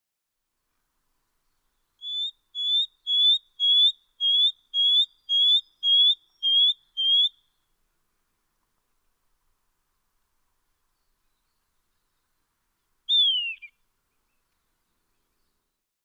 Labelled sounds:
Shining Bronze Cuckoo (Chrysococcyx lucidus)
- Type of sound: song and call
- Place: Philip Island, Victoria, Australia
- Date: 2023-10-11 14:00